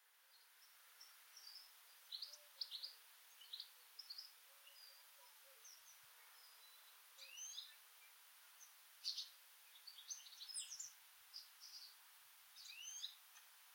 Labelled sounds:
European Goldfinch (Carduelis carduelis)
- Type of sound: call
- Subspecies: britannica
- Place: Saxlingham Nethergate, Norfolk, England, United Kingdom
- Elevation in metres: 30
- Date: 2016-07-14 18:00